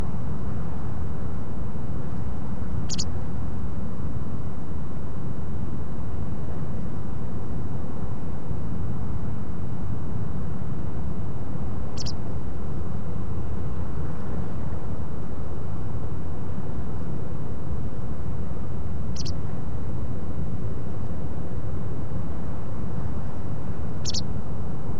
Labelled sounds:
White Wagtail (Motacilla alba)
- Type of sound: flight call
- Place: Tory Island, County Donegal, County Donegal, Ireland
- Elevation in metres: 10
- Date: 2021-10-10 08:30